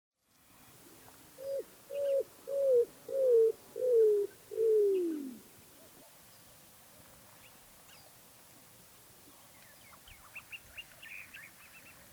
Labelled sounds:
Greater Roadrunner (Geococcyx californianus)
- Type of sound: billed snapping, call
- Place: Hwy 166, Fort Davis, Texas, United States
- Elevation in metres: 1600
- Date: 2012-04-05 09:11